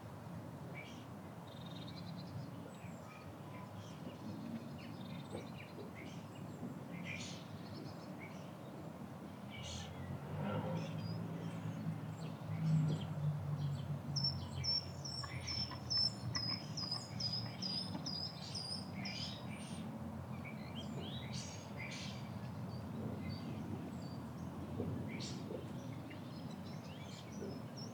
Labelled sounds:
Short-toed Treecreeper (Certhia brachydactyla)